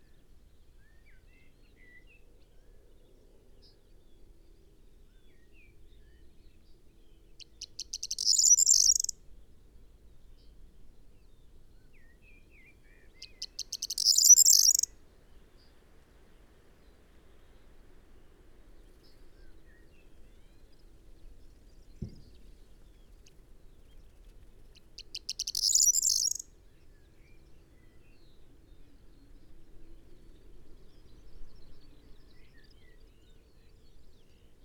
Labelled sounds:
Corn Bunting (Emberiza calandra)
- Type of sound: song